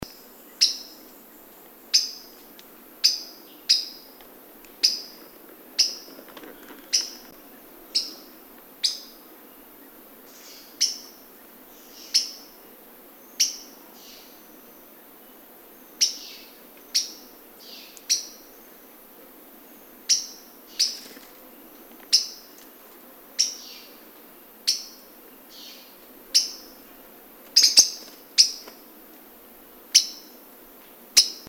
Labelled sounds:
Rufous-breasted Leaftosser (Sclerurus scansor)
- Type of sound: call
- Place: Boraceia Biological Station, SP state, Brazil
- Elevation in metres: 950
- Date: 2000-04-06 10:57
- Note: montane forest - natural calls of a single bird, at first on the ground and then on the vertical trunk of a small sapling